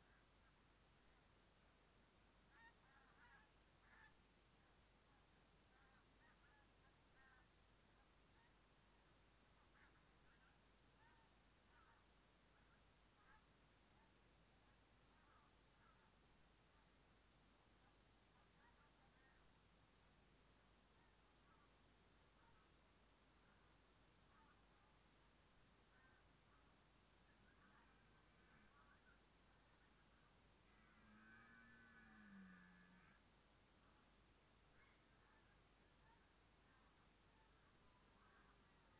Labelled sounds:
Pink-footed Goose (Anser brachyrhynchus)
- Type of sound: nocturnal flight call